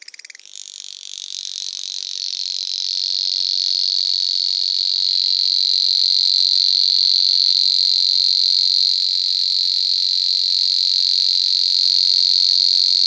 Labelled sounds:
Savi's Warbler (Locustella luscinioides)
- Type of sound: call, song
- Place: Gif-sur-Yvette, Essonne, Île-de-France, France
- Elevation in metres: 70
- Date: 2020-05-30 05:00